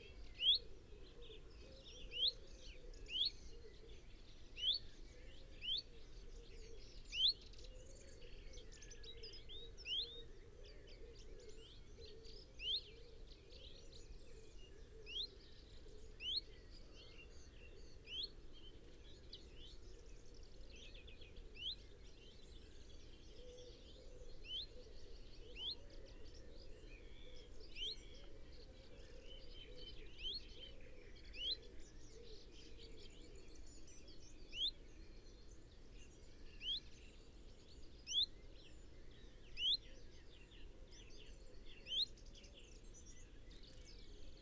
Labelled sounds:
Common Chiffchaff (Phylloscopus collybita)
- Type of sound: call